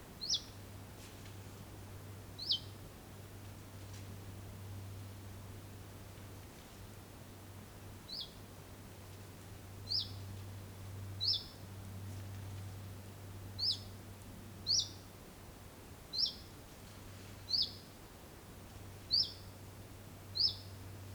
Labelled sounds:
Common Chiffchaff (Phylloscopus collybita)
- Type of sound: call